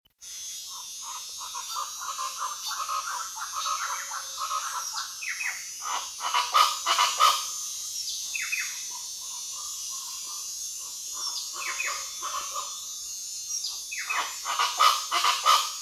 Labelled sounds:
Little Chachalaca (Ortalis motmot)
- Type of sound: song
- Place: Kabalebo, Sipaliwini, Suriname
- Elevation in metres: 90
- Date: 2019-04-23 06:30